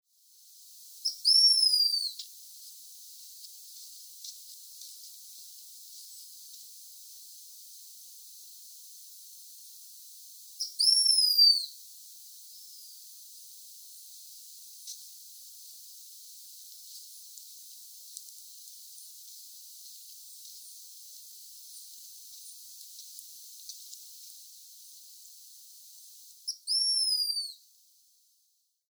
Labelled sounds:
White-tailed Nightjar (Hydropsalis cayennensis)
- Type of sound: song
- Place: La Pedregoza, Puerto Carreño, Vichada, Colombia
- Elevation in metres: 60
- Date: 2013-01-09 04:50